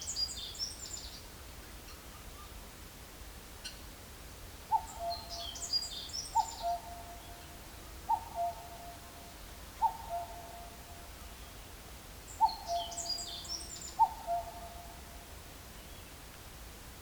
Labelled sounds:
Black-faced Bunting (Emberiza spodocephala)